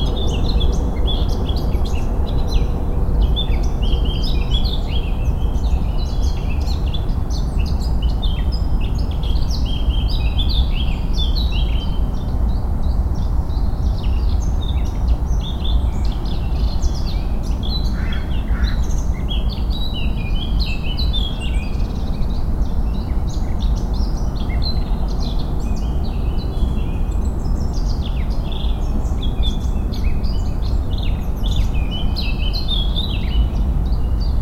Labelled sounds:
Eurasian Blackcap (Sylvia atricapilla)